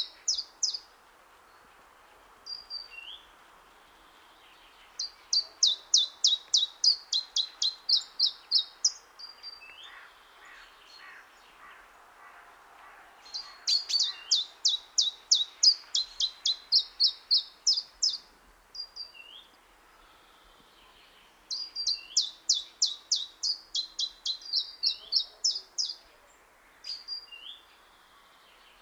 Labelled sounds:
Common Chiffchaff (Phylloscopus collybita)
- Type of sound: song